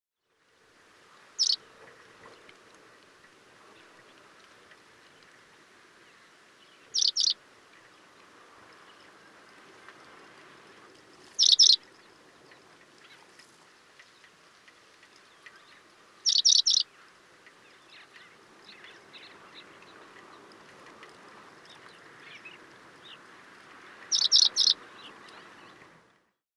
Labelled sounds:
African Pipit (Anthus cinnamomeus)
- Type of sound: song
- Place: Etosha National Park, Namibia
- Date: 2016-11-14 9:30